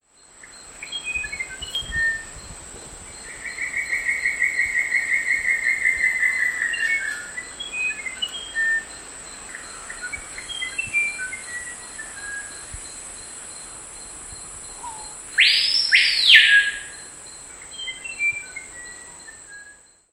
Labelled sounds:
Black-banded Woodcreeper (Dendrocolaptes picumnus)
- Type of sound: song
- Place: Rio Grande forest reserve, Bolívar, Venezuela
- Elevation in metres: 160